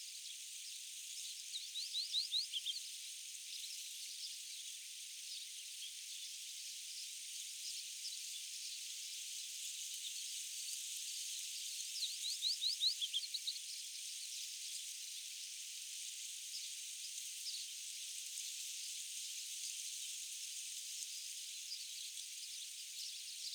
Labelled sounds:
Cinnamon-rumped Seedeater (Sporophila torqueola)
- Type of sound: song